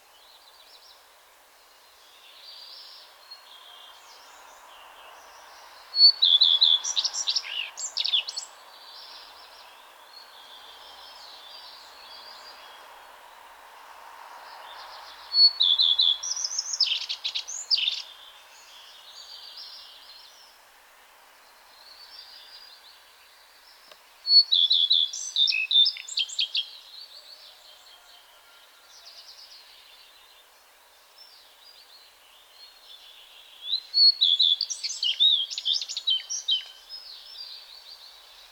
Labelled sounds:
Common Redstart (Phoenicurus phoenicurus)
- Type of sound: song